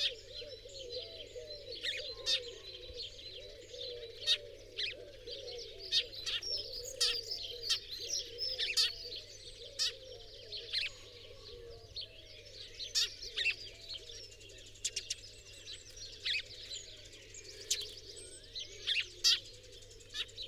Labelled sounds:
Eurasian Tree Sparrow (Passer montanus)